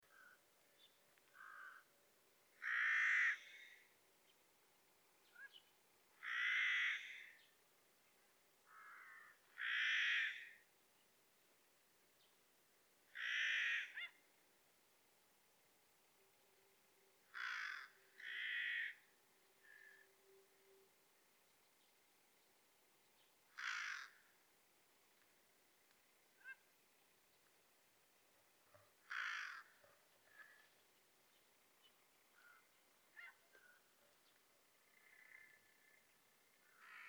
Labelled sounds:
Rook (Corvus frugilegus)
- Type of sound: call
- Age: adult
- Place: Zhangjiakou, Hebei, China
- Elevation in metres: 1400
- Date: 2023-07-30 06:07